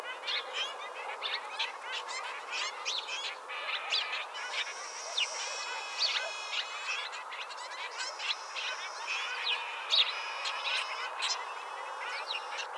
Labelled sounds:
Trumpeter Finch (Bucanetes githagineus)
- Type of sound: call, song
- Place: Sijilmassa, Errachidia Province, Drâa-Tafilalet, Morocco
- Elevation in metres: 750
- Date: 2024-03-08 08:30
- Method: in the hand